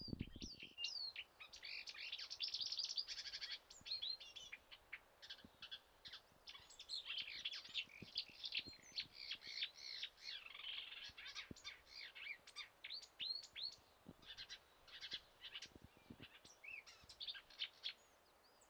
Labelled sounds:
Marsh Warbler (Acrocephalus palustris)
- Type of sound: song
- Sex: male
- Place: Ancumtoun, Orkney, Scotland, United Kingdom
- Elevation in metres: 10
- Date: 2023-06-12 10:00
- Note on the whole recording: High pass filter and amplified